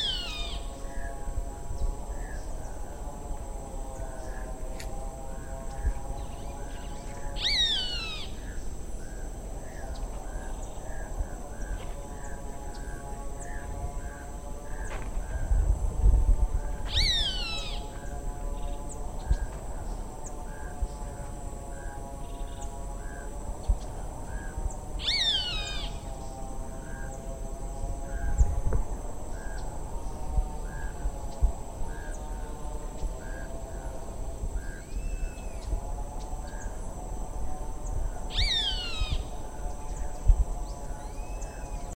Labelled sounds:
Roadside Hawk (Rupornis magnirostris)